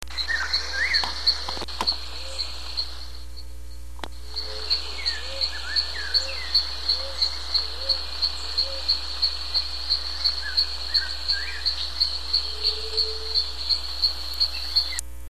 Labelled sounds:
Black-throated Grosbeak (Saltator fuliginosus)
- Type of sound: song
- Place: Engenho cachoeira Linda, Barreiros, Pernambuco, Brazil
- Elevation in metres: 60
- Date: 2009-02-24 8:00